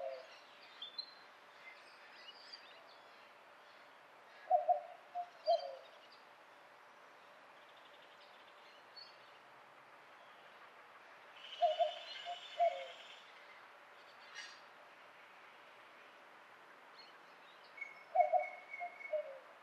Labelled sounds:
White-winged Dove (Zenaida asiatica)
- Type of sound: song